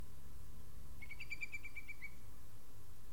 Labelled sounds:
Eurasian Whimbrel (Numenius phaeopus)
- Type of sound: flight call, nocturnal flight call
- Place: Great Britain (near Hunmanby), North Yorkshire, England, United Kingdom
- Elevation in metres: 60
- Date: 2020-05-02 22:59